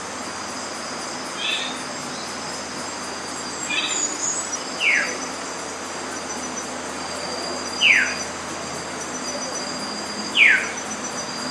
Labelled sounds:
Veery (Catharus fuscescens)
- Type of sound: call
- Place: Parque Estadual Lago Azul, Campo Mourão, Paraná, Brazil
- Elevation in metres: 650
- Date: 2021-02-06 18:30